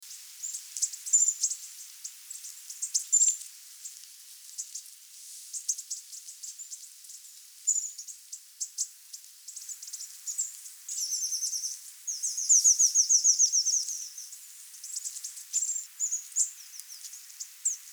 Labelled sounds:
American Bushtit (Psaltriparus minimus)
- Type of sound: alarm call, call, flight call
- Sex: female, male
- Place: Fountain, El Paso County, Colorado, United States
- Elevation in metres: 1700
- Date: 2014-12-17 09:04
- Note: The varied calls of a flock of Bushtits, recorded at Fountain Creek Regional Park